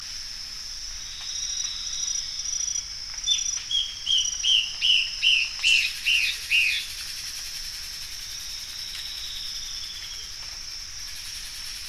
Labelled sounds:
Yellow-browed Antbird (Hypocnemis hypoxantha)
- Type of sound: song
- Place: Gareno Lodge, Napo, Ecuador
- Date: 2006-02-17 07:30
- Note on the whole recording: ID certainty 100%. (Archiv. tape 192 side B track 17 seq. A)